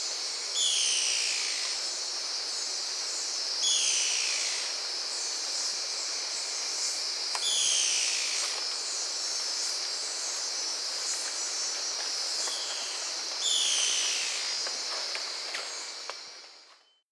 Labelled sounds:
Black-spotted Bare-eye (Phlegopsis nigromaculata)
- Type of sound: call
- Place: Rio Javarí, AM. Reserva Natural Palmarí, Brazil
- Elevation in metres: 80
- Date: 2018-12-05 10:00